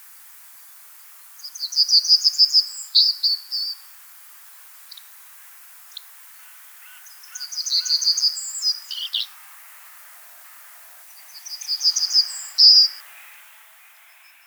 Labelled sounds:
Yellowhammer (Emberiza citrinella)